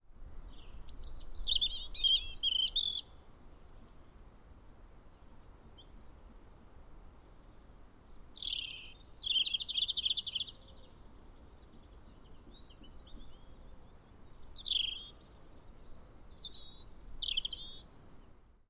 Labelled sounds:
European Robin (Erithacus rubecula)
- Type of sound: song
- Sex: male
- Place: Perros-Guirec, Côtes-d'Armor, Bretagne, France
- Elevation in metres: 10
- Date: 2016-04-05 08:36